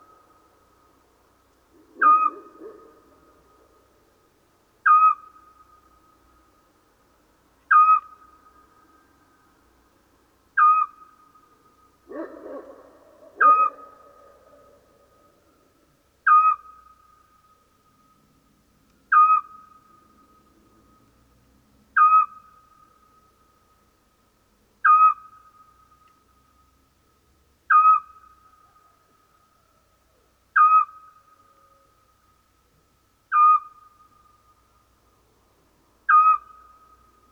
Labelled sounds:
Eurasian Scops Owl (Otus scops)
- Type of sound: song